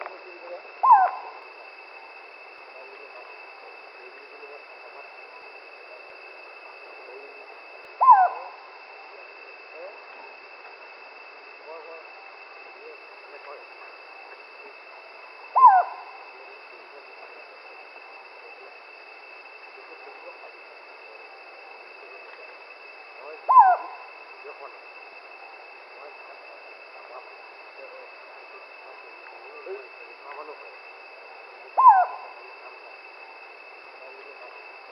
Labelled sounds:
Collared Scops Owl (Otus lettia)
- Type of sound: song
- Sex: male
- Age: adult
- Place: Potasali, India
- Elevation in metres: 110
- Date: 2024-02-14 19:00